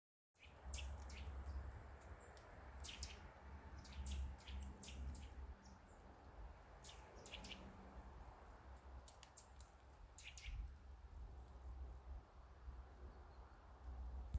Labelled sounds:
Eurasian Nuthatch (Sitta europaea)
- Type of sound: call
- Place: Casali del Manco, Province of Cosenza, Calabria, Italy
- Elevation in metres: 1400
- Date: 2021-11-06 12:45